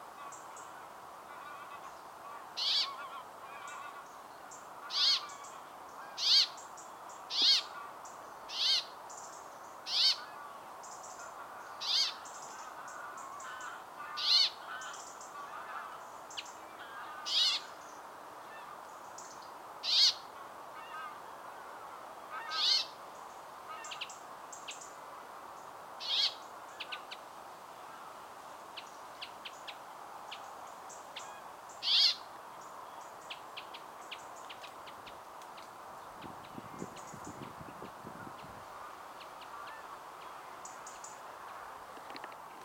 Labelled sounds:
Brambling (Fringilla montifringilla)
- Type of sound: call